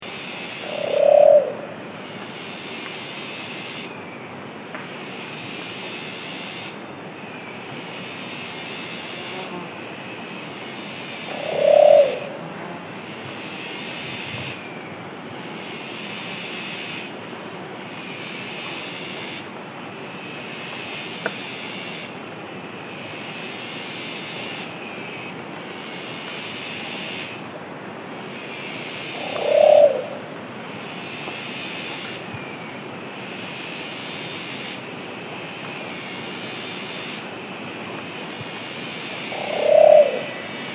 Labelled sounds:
Plumbeous Pigeon (Patagioenas plumbea)
- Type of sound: call
- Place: Serranía Pilón, Pilón Lajas Biosphere Reserve, Beni, Bolivia
- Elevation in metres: 350
- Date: 1998-02-08 11:29
- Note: At 840 m. LNS #88049